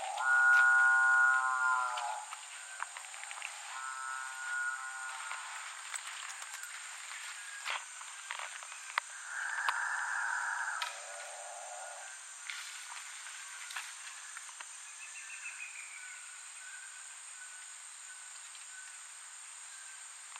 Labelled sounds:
Capuchinbird (Perissocephalus tricolor)
- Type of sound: call